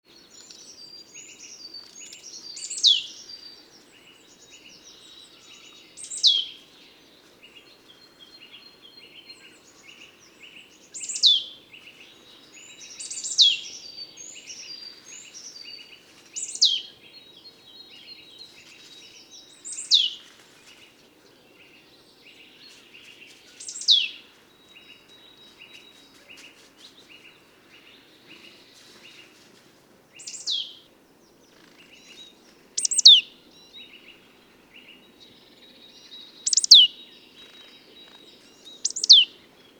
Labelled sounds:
Marsh Tit (Poecile palustris)
- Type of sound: call
- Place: Källedalen, Fröstorp, Tibro, Västergötland, Sweden
- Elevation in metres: 140
- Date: 2012-04-14 18:37